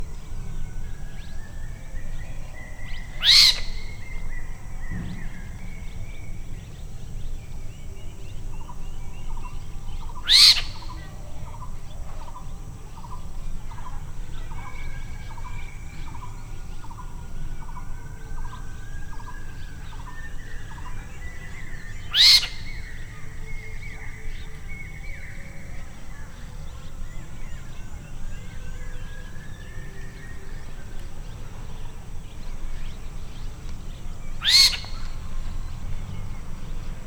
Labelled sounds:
Spotted Owlet (Athene brama)
- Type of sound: call
- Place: Kankrajhore, India
- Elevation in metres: 260
- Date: 2023-03-19 17:30
- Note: Bird was on a Mohul tree. It was looking straight at me and bobbing its head up and down